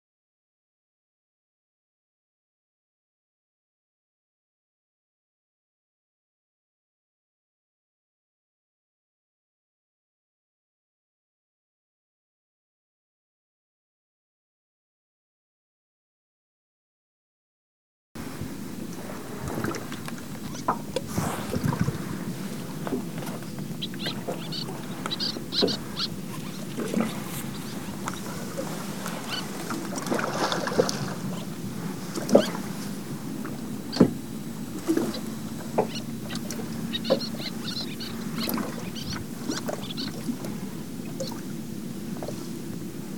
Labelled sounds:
Saunders's Tern (Sternula saundersi)
- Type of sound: flight call
- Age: adult
- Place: pelagic off Mirbat, Oman
- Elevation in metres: -2300
- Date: 2022-03-12 09:00